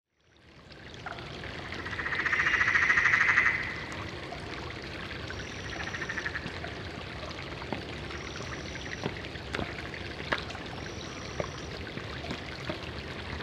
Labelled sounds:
Peron's Tree Frog (Litoria peronii)
- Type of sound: advertisement call
- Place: Whian Whian, Byron Shire, New South Wales, Australia
- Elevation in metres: 650
- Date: 2015-10-16 19:30